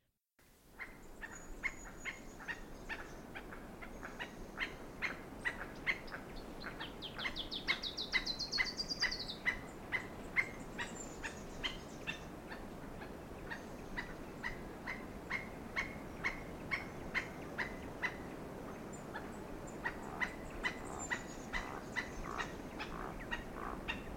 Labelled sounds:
White-throated Toucanet (Aulacorhynchus albivitta)
- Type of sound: song
- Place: SFF Iguaque, Chiquiza, Boyacá, Colombia
- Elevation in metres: 2700
- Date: 1998-07-21